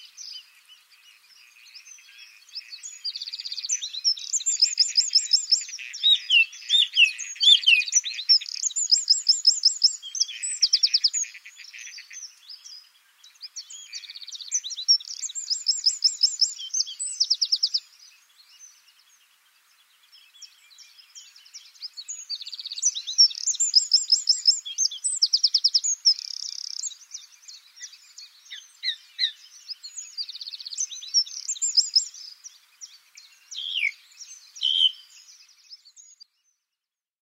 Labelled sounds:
Song Thrush (Turdus philomelos)
- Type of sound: Song